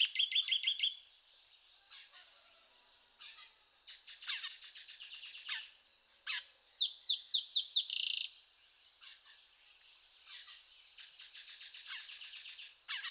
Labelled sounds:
White-throated Towhee (Melozone albicollis)